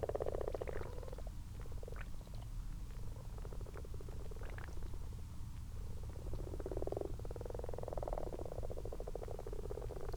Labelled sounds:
Common Frog (Rana temporaria)
- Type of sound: advertisement call